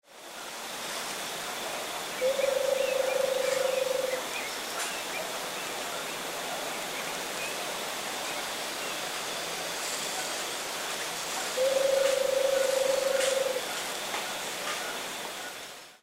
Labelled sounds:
Red-headed Barbet (Eubucco bourcierii)
- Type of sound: song
- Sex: male
- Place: PRN Barbas-Bremen // Circuito Turistico Sur Oriente, Pereira, Risaralda, Colombia
- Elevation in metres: 2000
- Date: 2019-02-28 09:30